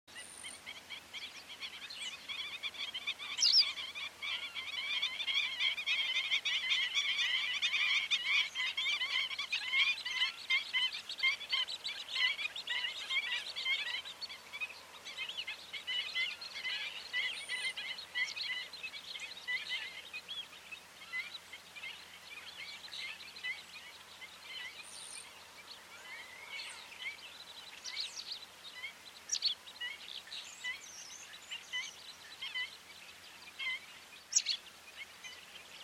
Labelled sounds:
Black-winged Stilt (Himantopus himantopus)
- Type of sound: flight call
- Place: dehesa de abajo, puebla del río, sevilla, andalucía, Spain
- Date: 2015-11-06